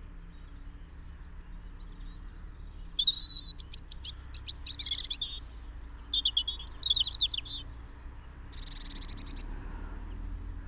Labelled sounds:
European Robin (Erithacus rubecula)
- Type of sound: song